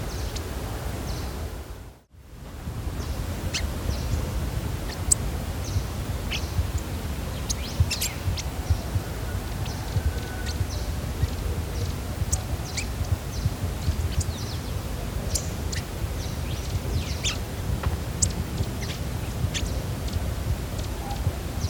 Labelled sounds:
Grey-crested Finch (Lophospingus griseocristatus)
- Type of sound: call